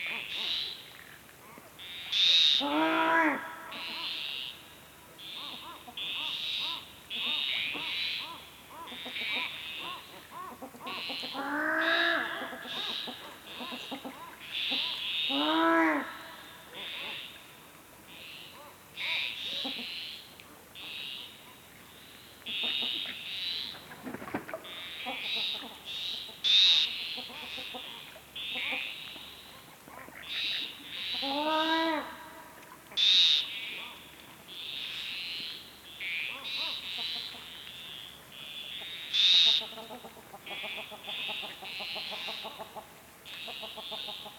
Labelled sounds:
Maned Duck (Chenonetta jubata)